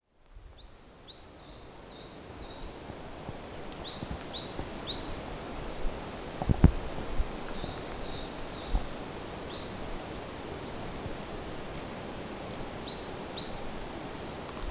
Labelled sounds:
Coal Tit (Periparus ater)
- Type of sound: call, song
- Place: Gouvães da Serra, Vila Pouca de Aguiar, Vila Real, Portugal
- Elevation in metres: 1000
- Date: 2021-01-12 14:30